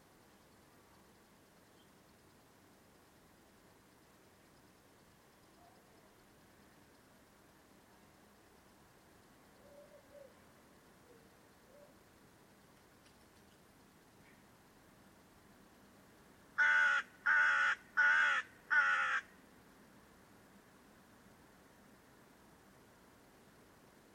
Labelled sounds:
Hooded Crow (Corvus cornix)
- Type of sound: call